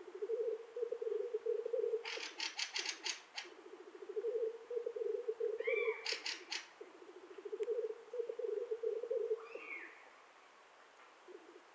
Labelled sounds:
Black Grouse (Lyrurus tetrix)